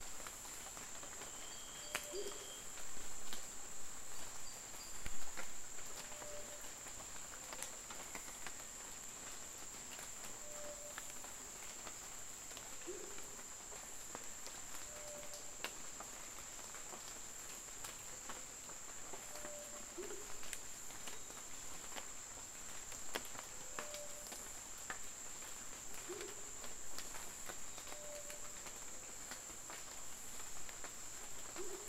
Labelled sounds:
Rufous Motmot (Baryphthengus martii)
- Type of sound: song
- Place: Ocaya, Orellana, Ecuador
- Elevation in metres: 220
- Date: 2014-07-27 08:30